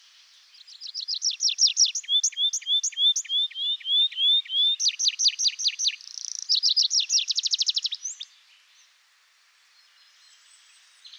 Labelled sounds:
Tree Pipit (Anthus trivialis)
- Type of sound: song
- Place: Plélan-le-Grand, Ille-et-Vilaine, Bretagne, France
- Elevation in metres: 120
- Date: 2021-04-30 10:28